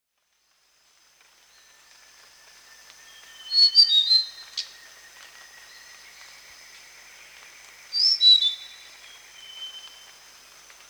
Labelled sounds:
Bornean Blue Flycatcher (Cyornis superbus)
- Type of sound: song
- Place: Danum Valley, Sabah, Borneo, Malaysia
- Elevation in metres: 240